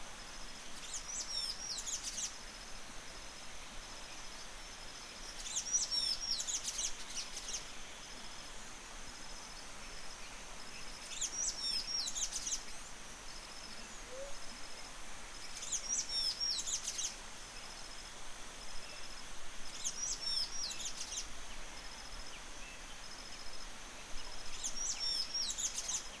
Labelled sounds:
Golden-chevroned Tanager (Thraupis ornata)
- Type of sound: song
- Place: Rio Bonito de Baixo - Nova Friburgo - RJ, Brazil
- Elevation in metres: 850
- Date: 2015-12-26 18:00
- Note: Edge of second growth montane forest